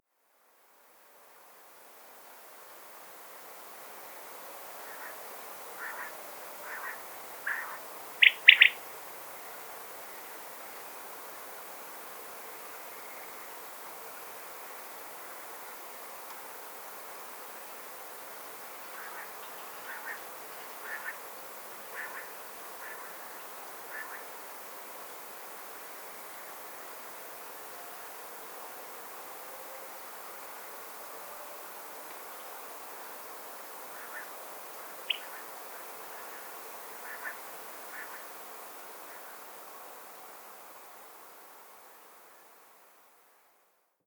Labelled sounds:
Common Quail (Coturnix coturnix)
- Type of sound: flight call, nocturnal flight call
- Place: Arnhem, Arnhem, Gelderland, Netherlands
- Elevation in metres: 10
- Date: 2019-06-12 00:35